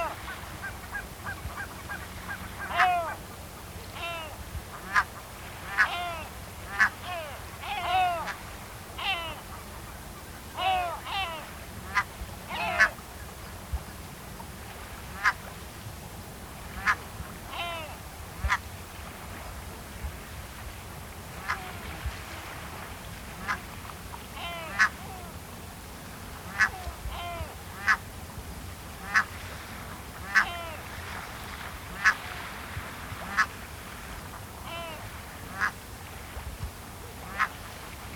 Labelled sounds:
Barnacle Goose (Branta leucopsis)
- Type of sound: call